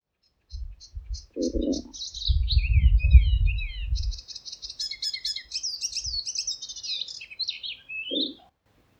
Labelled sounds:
Icterine Warbler (Hippolais icterina)
- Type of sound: song
- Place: Ekudden, Örebro län, Sweden
- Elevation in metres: 20
- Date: 2023-06-03 12:30